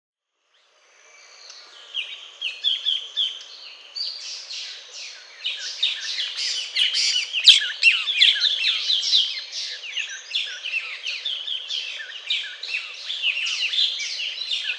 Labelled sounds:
Square-tailed Bulbul (Hypsipetes ganeesa)
- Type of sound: call
- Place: Deshadan Mountain Resort, Munnar, Idukki County, Kerala, India
- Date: 2017-04-15 16:30